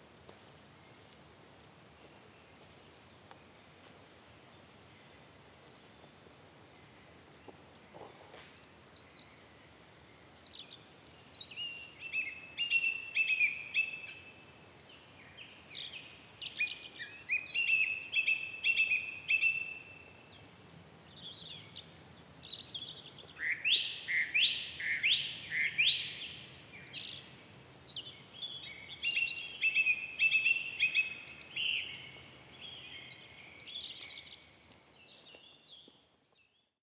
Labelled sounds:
Song Thrush (Turdus philomelos)
- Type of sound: song